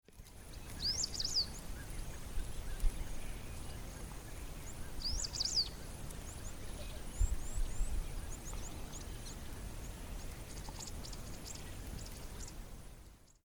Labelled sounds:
Red-pate Cisticola (Cisticola ruficeps)
- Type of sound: song
- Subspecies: mongalla
- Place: Juba, South Sudan
- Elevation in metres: 490
- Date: 2009-06-29 18:45